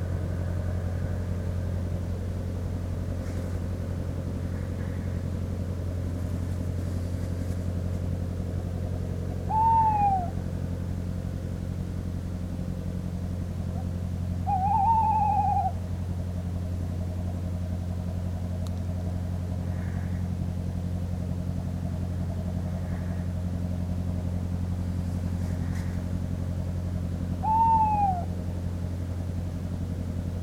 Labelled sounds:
Tawny Owl (Strix aluco)
- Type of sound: song